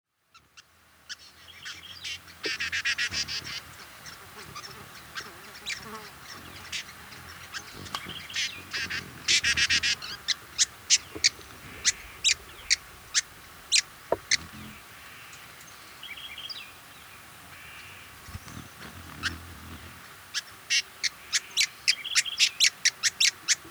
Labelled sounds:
Hooded Visorbearer (Augastes lumachella)
- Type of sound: alarm call, call, flight call, song
- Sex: male
- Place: Chapada Diamantina. Pai Inácio/Lençois trail, Brazil
- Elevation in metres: 750
- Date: 2020-05-06 09:30
- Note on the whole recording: At least three males defending territory and feeding on a big concentration of Stachytarpheta sp. flowering. In the recording there are calls in flight while feeding, agonistic encounters and territorial vocalizations